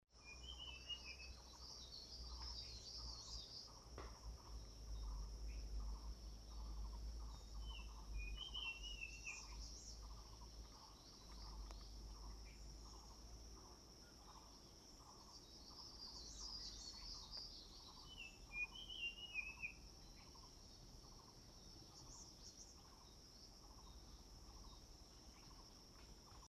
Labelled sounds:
Pale Blue Flycatcher (Cyornis unicolor)
- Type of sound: song
- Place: Tashiding, West Sikkim, India
- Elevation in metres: 1400
- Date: 2017-05-29 07:54